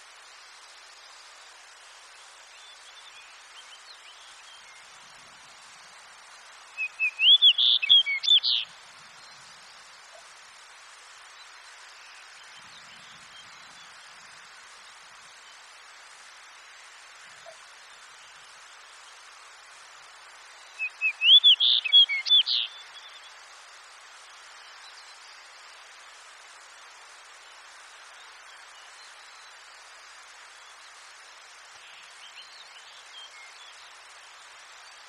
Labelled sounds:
Red Fox Sparrow (Passerella iliaca)
- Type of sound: song